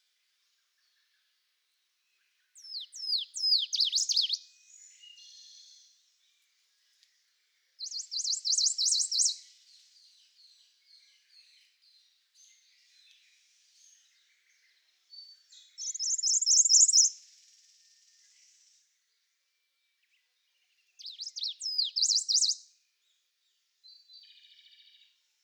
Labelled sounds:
Ijima's Leaf Warbler (Phylloscopus ijimae)
- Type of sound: song